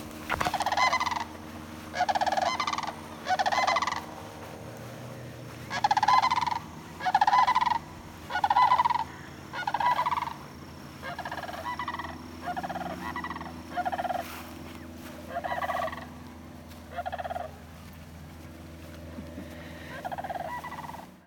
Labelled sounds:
Sandhill Crane (Antigone canadensis)
- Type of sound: flight call
- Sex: female, male
- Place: Orlando Wetlands, Christmas, Orange County, Florida, United States
- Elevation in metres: 0
- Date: 2020-01-05 16:31
- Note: family group of three flying over